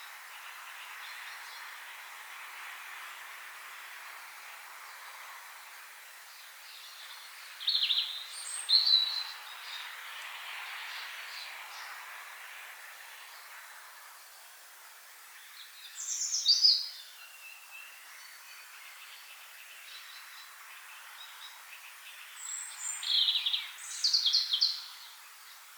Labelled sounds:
European Robin (Erithacus rubecula)
- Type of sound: song